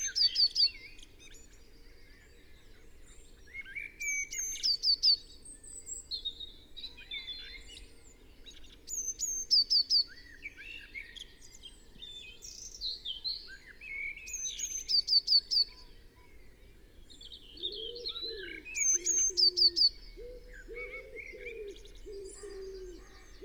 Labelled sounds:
Eurasian Blue Tit (Cyanistes caeruleus)
- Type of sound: call